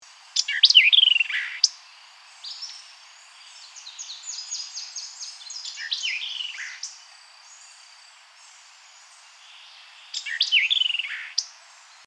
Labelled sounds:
White-eyed Vireo (Vireo griseus)
- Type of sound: song
- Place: Jack's Bay, White River NWR, Arkansas Co., Arkansas, United States
- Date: 2009-04-27 09:00